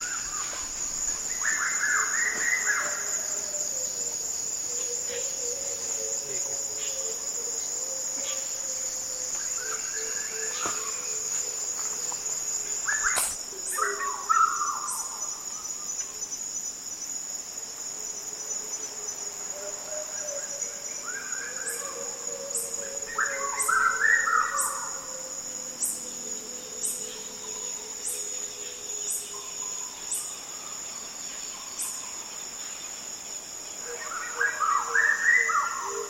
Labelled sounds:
Black-billed Koel (Eudynamys melanorhynchus)
- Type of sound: song
- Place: Tangkoko Nature Reserve, Sulawesi, Indonesia
- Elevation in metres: 10
- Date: 2013-09-20 05:00